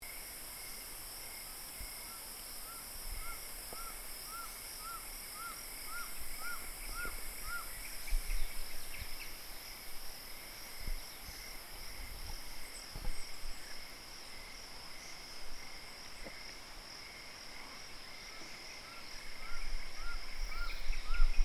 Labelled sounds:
Bar-tailed Trogon (Apaloderma vittatum)
- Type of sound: song
- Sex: male
- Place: Gran Caldera de Luba (Acampamento Norte y Senderos), Equatorial Guinea
- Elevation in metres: 1100
- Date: 2016-01-25 15:00
- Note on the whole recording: Recorded from three meters away as it sang quietly on a low hanging branch. eBird checklist here